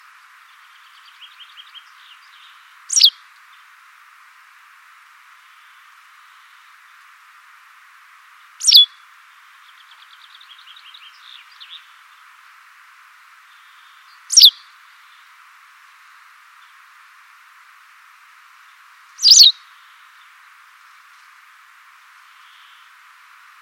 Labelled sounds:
White Wagtail (Motacilla alba)
- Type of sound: call
- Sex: male
- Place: Salangen, Troms, Norway
- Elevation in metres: 30
- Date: 2014-05-18 08:00